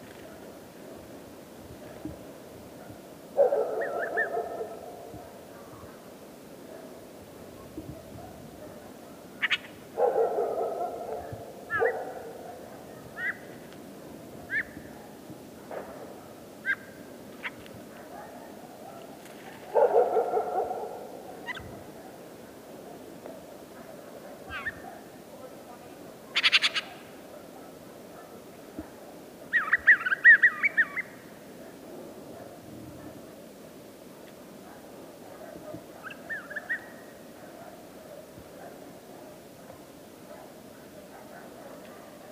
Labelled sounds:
Canada Jay (Perisoreus canadensis)
- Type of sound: call